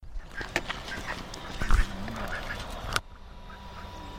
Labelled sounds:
Cape Spurfowl (Pternistis capensis)
- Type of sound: call
- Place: Harold Porter Botanical Gardens, Western Cape, South Africa
- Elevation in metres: 30
- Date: 2014-04-19 10:00
- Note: Calling was intermittent so difficult to pre-empt. Call normally longer than this recording